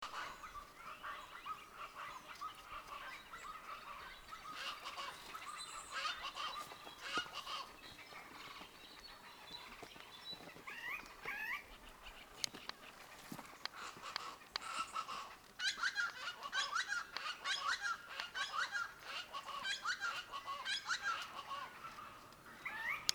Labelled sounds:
Plain Chachalaca (Ortalis vetula)
- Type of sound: song
- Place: Chelemha Private Reserve, Alta Verapaz, Guatemala
- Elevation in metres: 2100
- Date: 2015-03-20 06:30
- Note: Several birds calling simultaneously from canopy of mature second-growth forest